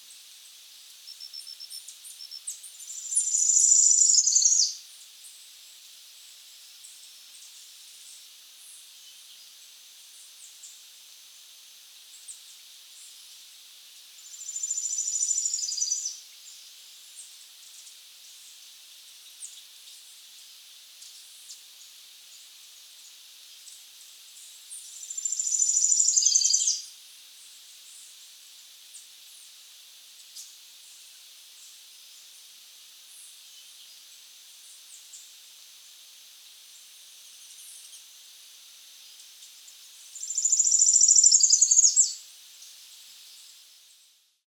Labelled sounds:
Tropical Parula (Setophaga pitiayumi)